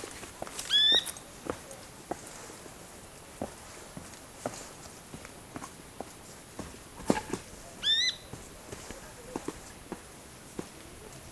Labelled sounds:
Rufous Spinetail (Synallaxis unirufa)
- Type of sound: song